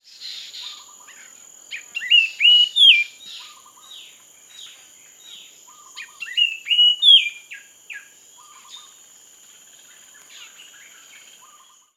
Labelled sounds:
White-chested Babbler (Pellorneum rostratum)
- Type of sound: song
- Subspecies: rostratum
- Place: Johor Bahru District (near Johor Bahru), Johor, Malaysia
- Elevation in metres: 0
- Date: 2023-08-09 07:30